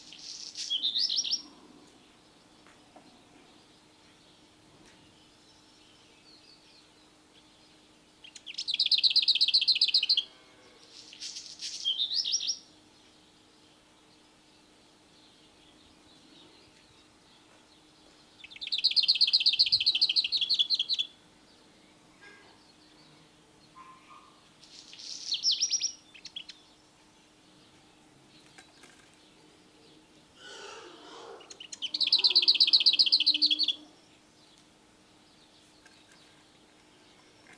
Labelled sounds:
Lesser Whitethroat (Curruca curruca)
- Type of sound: song